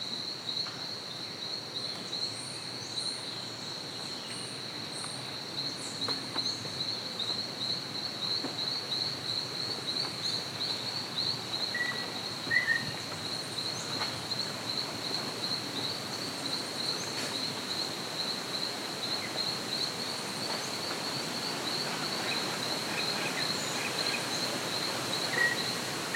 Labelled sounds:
Black-faced Antthrush (Formicarius analis)
- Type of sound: song